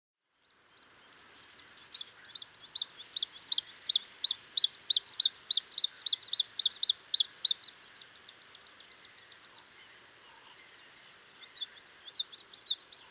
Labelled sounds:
Bluethroat (Luscinia svecica)
- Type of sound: song
- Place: Mechelen, Antwerp, Flanders, Belgium
- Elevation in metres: 0
- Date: 2020-05-22 22:00
- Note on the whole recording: Windy conditions